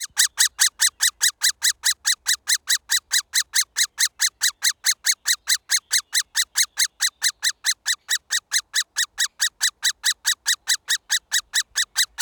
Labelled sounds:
Great Spotted Woodpecker (Dendrocopos major)
- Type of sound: begging call
- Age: nestling
- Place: Kolanowice, gmina Łubniany, Opolskie, Poland
- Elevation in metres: 170
- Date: 2023-06-03 11:17